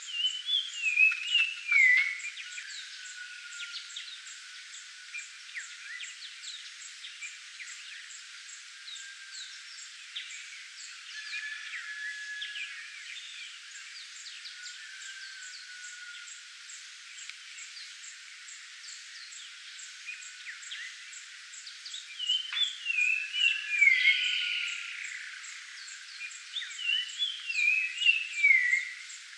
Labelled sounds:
Black-crowned Tchagra (Tchagra senegalus)
- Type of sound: song
- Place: Gede (near Watamu), Malindi, Kilifi County, Kenya
- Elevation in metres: 10
- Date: 2022-04-22 06:30
- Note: song (at the beginning and from 0:21)